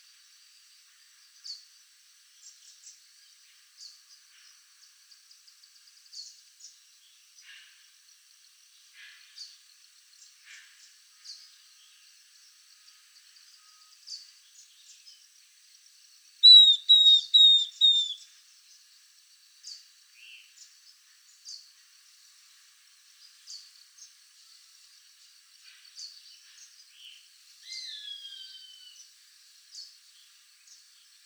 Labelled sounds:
Northern Beardless Tyrannulet (Camptostoma imberbe)